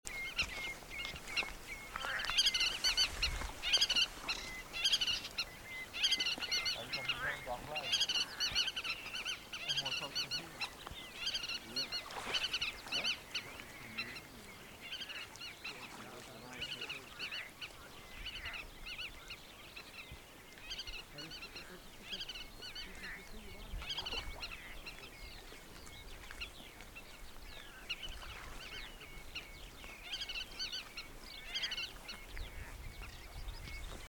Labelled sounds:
Collared Pratincole (Glareola pratincola)
- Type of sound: call
- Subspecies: pratincola
- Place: Lake Bilikol, Kazakhstan
- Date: 2009-05-04 10:00